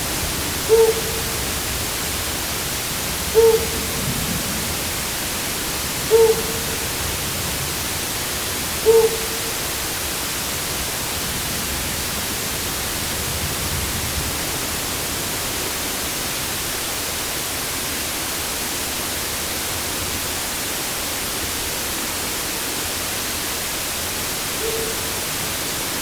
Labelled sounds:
Flammulated Owl (Psiloscops flammeolus)
- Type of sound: song
- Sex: male
- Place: Road 25S17, Greenhorn Mountains, Kern County, California, United States
- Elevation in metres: 2000
- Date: 2018-06-16 00:03
- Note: Recorded 1.9 miles south of Greenhorn Summit in an area with white fir, incense cedar, black oak, and scattered sugar pine and Jeffrey pine. Equipment: Sony PCM-M10 recorder, Sennheiser ME62 microphone, and a Telinga 22 inch parabolic dish. Edits to the file: trimmed and normalized to -3 dB